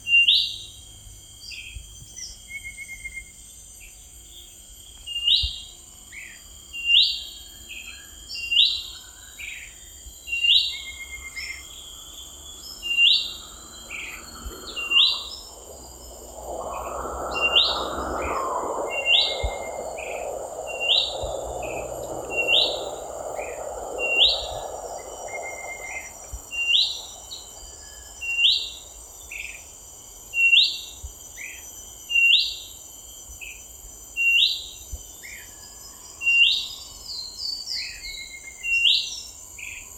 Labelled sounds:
Ferruginous Babbler (Pellorneum bicolor)
- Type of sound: song
- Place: Lenggor, Mersing District (near Kahang), Johor, Malaysia
- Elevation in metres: 60
- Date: 2022-05-15 10:15